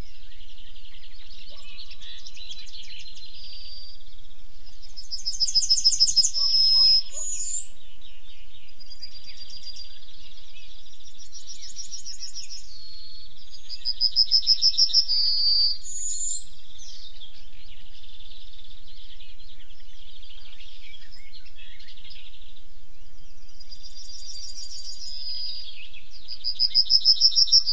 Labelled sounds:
Yellowhammer (Emberiza citrinella)
- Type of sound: song